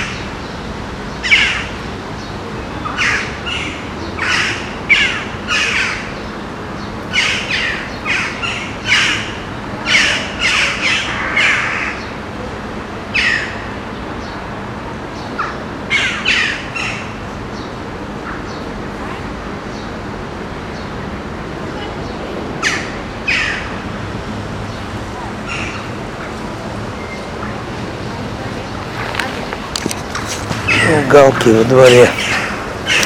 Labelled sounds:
Western Jackdaw (Coloeus monedula)
- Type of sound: call